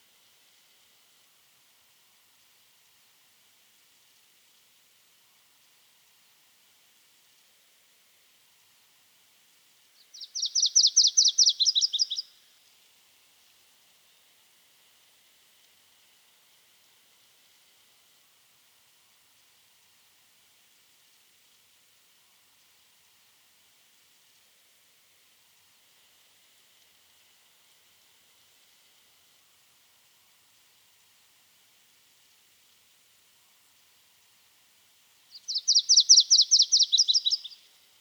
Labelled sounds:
Virginia's Warbler (Leiothlypis virginiae)
- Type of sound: song